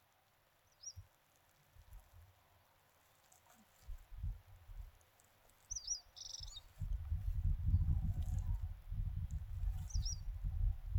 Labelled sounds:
Robin Accentor (Prunella rubeculoides)
- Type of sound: call, song
- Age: adult
- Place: Yushu, Qinghai, China
- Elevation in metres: 4300
- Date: 2023-06-22 16:25